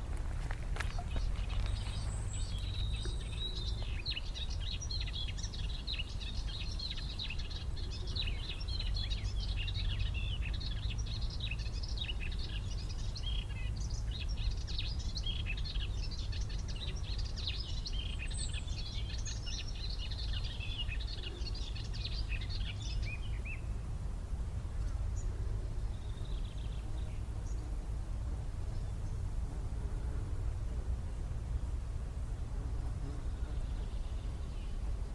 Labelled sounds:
Melodious Warbler (Hippolais polyglotta)
- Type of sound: Various songs types